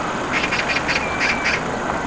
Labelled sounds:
Oriental Magpie (Pica serica)
- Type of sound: flight call
- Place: Shinin-1-ri Ponds, Taean-gun, Chungcheongnam-do, South Korea
- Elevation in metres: 0
- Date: 2014-10-11 17:04